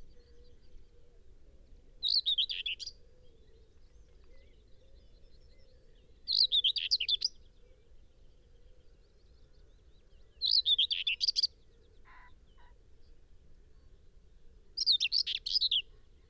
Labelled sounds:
Common Whitethroat (Curruca communis)
- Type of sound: song